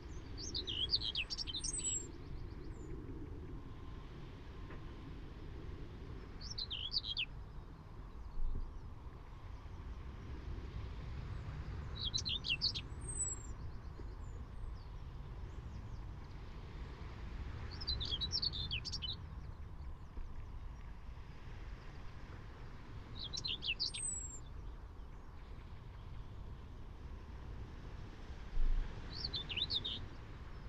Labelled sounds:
Common Whitethroat (Curruca communis)